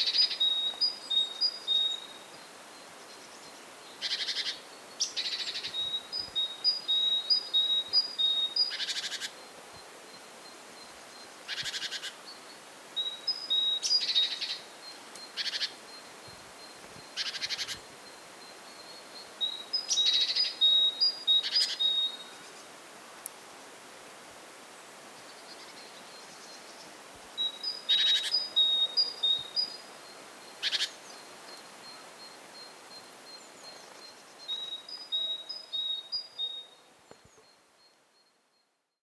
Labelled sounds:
Great Tit (Parus major)